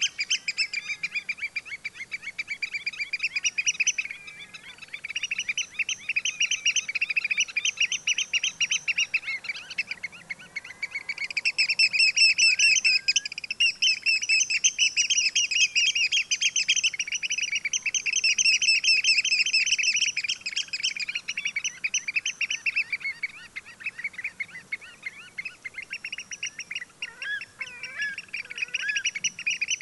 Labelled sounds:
Eurasian Oystercatcher (Haematopus ostralegus)
- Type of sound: flight call